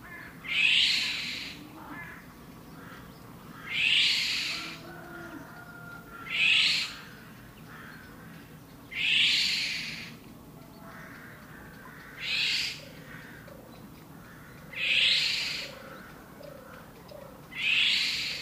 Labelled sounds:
Eurasian Golden Oriole (Oriolus oriolus)
- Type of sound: call